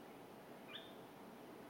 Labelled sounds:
Spotted Crake (Porzana porzana)
- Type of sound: nocturnal flight call
- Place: Reims, Marne, Grand Est, France
- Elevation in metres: 100
- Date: 2020-04-09 22:30